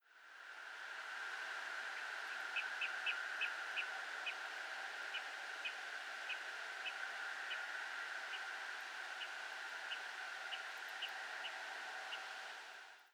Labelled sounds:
Water Rail (Rallus aquaticus)
- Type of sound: flight call
- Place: Tychy Hetmańska (near Tychy), Tychy, śląskie, Poland
- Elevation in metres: 260
- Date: 2019-06-01 01:41